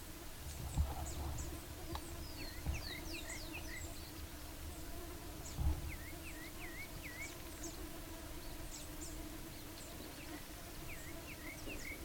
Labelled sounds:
Campina Thrush (Turdus arthuri)